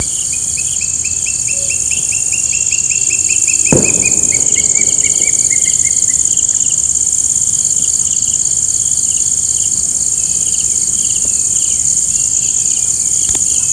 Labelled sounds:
Indian Stone-curlew (Burhinus indicus)
- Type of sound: call
- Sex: female, male
- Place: Kerala Police Academy Campus, Ramavarmapuram, Thrissur, Kerala, India
- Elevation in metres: 30
- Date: 2016-11-27 18:30